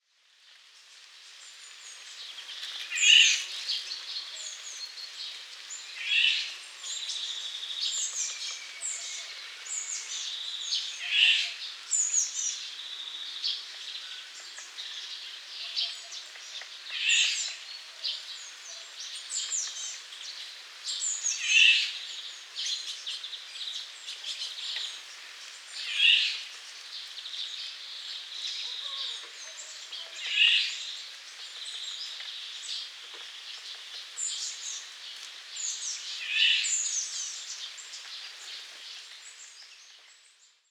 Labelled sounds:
Eurasian Golden Oriole (Oriolus oriolus)
- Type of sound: call
- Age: adult
- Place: Pusztaeldorado (near Tiszagyenda), Tiszafüred District, Jász-Nagykun-Szolnok, Hungary
- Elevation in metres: 80
- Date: 2021-07-14 6:23